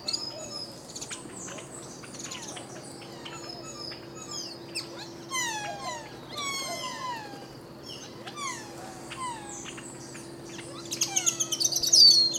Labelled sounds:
Greater Antillean Grackle (Quiscalus niger)